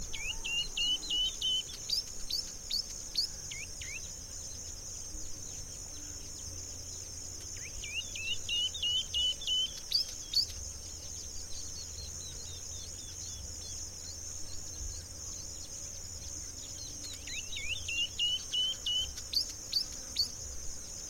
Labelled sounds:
Red-faced Cisticola (Cisticola erythrops)
- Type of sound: song
- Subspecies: erythrops
- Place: Toumanguié, Adiaké, Sud-Comoe, Ivory Coast
- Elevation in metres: 50
- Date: 2014-12-19 07:00